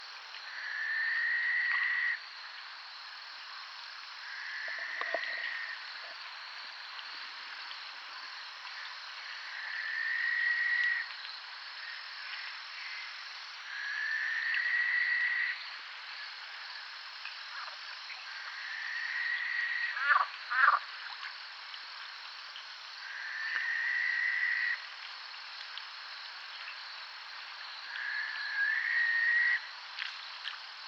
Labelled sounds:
Western Barn Owl (Tyto alba)
- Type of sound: song
- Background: Mallard (Anas platyrhynchos)
- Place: Azerables, Creuse, Nouvelle-Aquitaine, France
- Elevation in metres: 320
- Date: 2019-06-21 22:00
- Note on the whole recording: Recorded with Tascam DR05 and Wildtronics parabole. Distant from the singer and under the rain